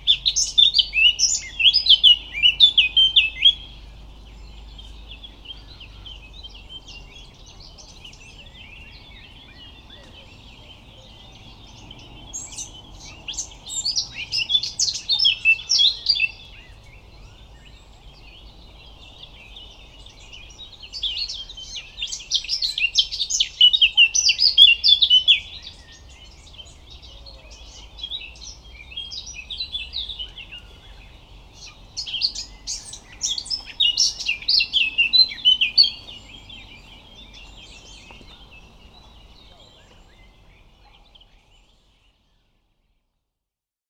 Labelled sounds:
Eurasian Blackcap (Sylvia atricapilla)
- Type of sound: song